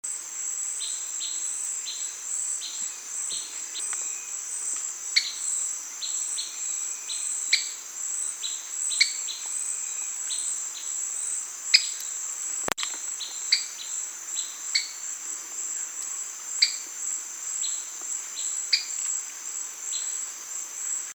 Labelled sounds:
Snethlage's Tody-Tyrant (Hemitriccus minor)
- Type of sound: call
- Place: Serra dos Carajás. Road to Salobo, Brazil
- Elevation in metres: 660
- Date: 2002-02-03 16:04
- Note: Road to Salobo - c. km 25 - terra firme forest. Originally identified (tentatively) as Lophotriccus galeatus but ID changed after Alex Lees advised that Lophotriccus galeatus does not occur in the Xingu / Tocantins interfluve